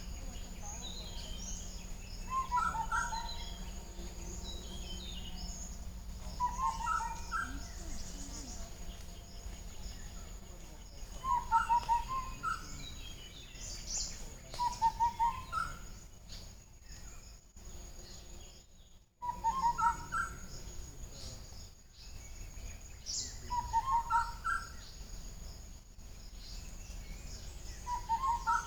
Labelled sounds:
Indian Scimitar Babbler (Pomatorhinus horsfieldii)